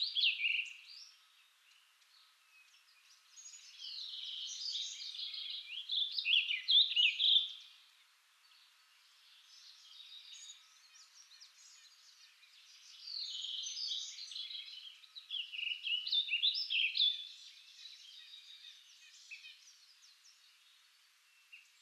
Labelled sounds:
Warbling Vireo (Vireo gilvus)
- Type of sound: song